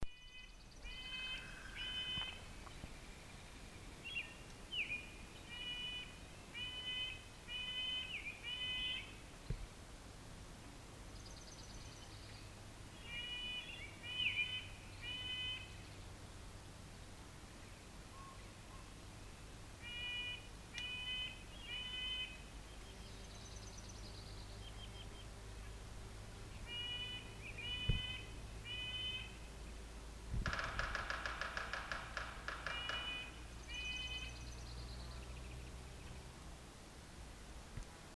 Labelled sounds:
Red-breasted Nuthatch (Sitta canadensis)
- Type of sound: call
- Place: Zortman, Blaine County, Montana, United States
- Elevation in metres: 1400
- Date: 2016-05-05 09:24